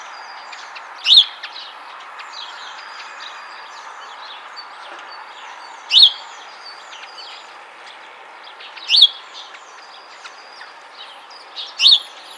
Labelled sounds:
House Sparrow (Passer domesticus)
- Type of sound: call
- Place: Gedser, Danmarksgade, Denmark
- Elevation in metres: 8
- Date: 2014-04-16 09:53